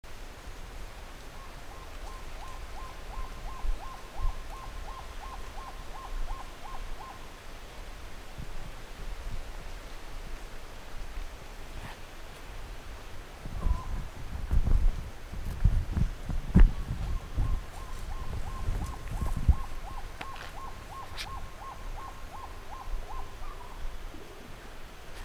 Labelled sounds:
Black-tailed Trogon (Trogon melanurus)
- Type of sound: song
- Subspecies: melanurus
- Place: Tucuruí dam, right bank of the lake, Brazil
- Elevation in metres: 70
- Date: 2007-04-25 07:30